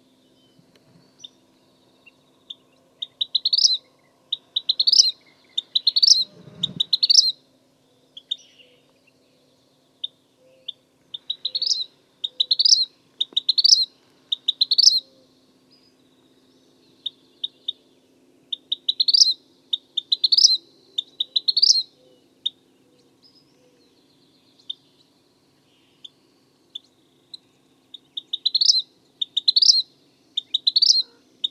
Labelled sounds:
Vermilion Flycatcher (Pyrocephalus obscurus)
- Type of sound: dawn song